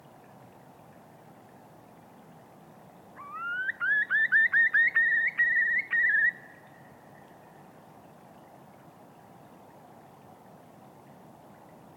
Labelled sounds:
Eurasian Curlew (Numenius arquata)
- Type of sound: song
- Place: Rossleague, Cork, County Cork, Ireland
- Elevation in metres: 10
- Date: 2022-12-10 03:00